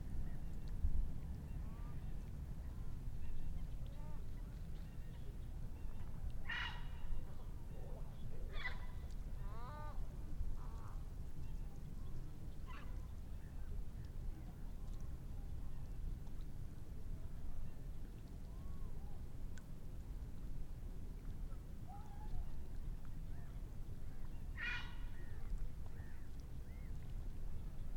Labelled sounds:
Purple Heron (Ardea purpurea)
- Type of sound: call